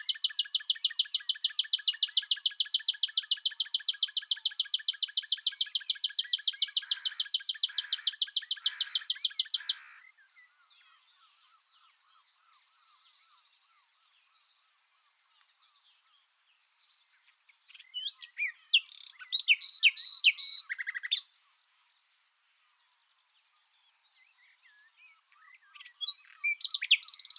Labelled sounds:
Common Nightingale (Luscinia megarhynchos)
- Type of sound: song